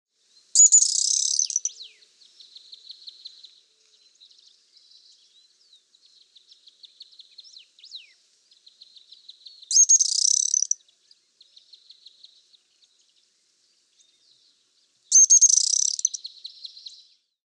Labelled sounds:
Tufted Tit-Spinetail (Leptasthenura platensis)
- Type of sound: song
- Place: North of Cafayate, Salta, Argentina
- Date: 2013-10-14 07:00